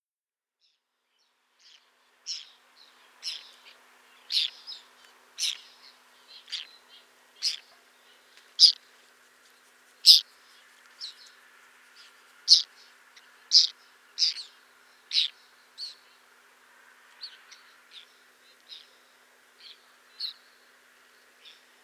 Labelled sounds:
Whiskered Tern (Chlidonias hybrida)
- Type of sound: flight call
- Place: Hortobagy National Park, Hungary
- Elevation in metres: 90
- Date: 2013-08-07 14:00